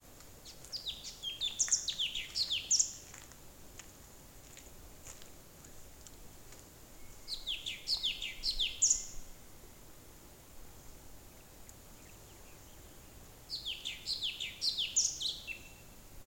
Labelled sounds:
Orange-bellied Leafbird (Chloropsis hardwickii)
- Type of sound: song
- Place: Bhaunkhal, India
- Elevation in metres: 1200
- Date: 2019-02-24 10:46